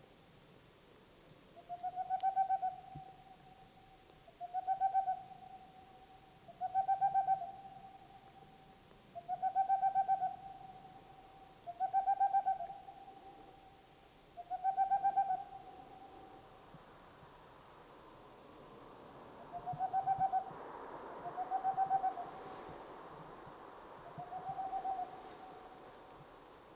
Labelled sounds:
Boreal Owl (Aegolius funereus)
- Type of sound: song